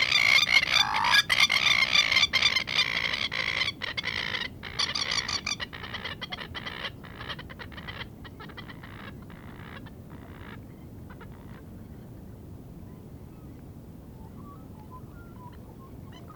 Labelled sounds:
Masked Lapwing (Vanellus miles)